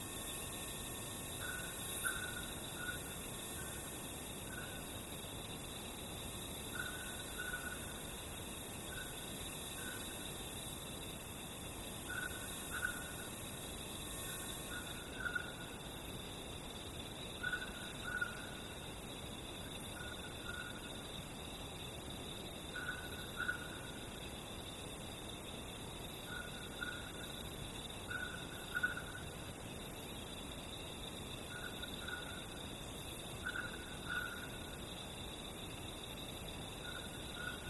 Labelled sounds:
Mountain Scops Owl (Otus spilocephalus)
- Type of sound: call
- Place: (Phnom Aoral) ឃុំ ត្រពាំងជោ, ស្រុកឱរ៉ាល់, ខេត្តកំពង់ស្ពឺ, Cambodia
- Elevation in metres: 1700
- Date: 2015-02-14 19:30